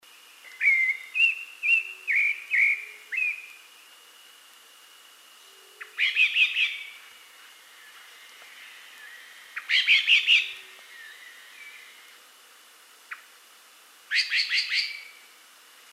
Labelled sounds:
Pale-breasted Thrush (Turdus leucomelas)
- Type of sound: call, subsong
- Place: Parque Estadual dos Pireneus, Pirenópolis, Goiás, Brazil
- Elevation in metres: 1300
- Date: 2006-08-26 17:50
- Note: DCB 546-2